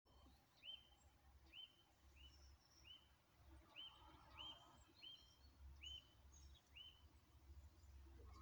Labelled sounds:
Eurasian Nuthatch (Sitta europaea)
- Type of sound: song
- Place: Arrondissement de Chartres (near Saint-Prest), Eure-et-Loir, Centre-Val de Loire, France
- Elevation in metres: 130
- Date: 2021-12-25 12:22